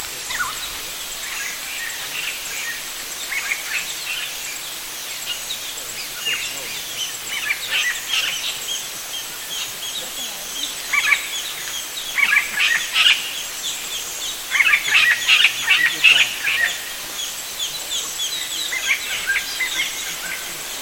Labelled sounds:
Grey Friarbird (Philemon kisserensis)
- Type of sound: call, song
- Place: Leti Moa Lakor, Maluku Barat Daya, Maluku, Indonesia
- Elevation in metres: 90
- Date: 2014-10-14 17:00